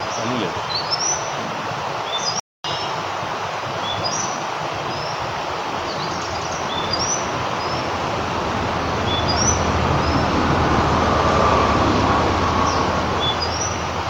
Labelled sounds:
Large-billed Leaf Warbler (Phylloscopus magnirostris)
- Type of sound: call
- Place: Alagarmalai R.F., Madurai, Tamil Nadu, India
- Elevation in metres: 360
- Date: 2021-11-14 16:00